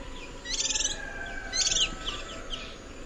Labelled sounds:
Malagasy White-eye (Zosterops maderaspatanus)
- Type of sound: call
- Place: Mantadia trail, Mantadia NP, Toamasina Prov., Madagascar
- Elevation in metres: 950
- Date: 2017-11-05 09:30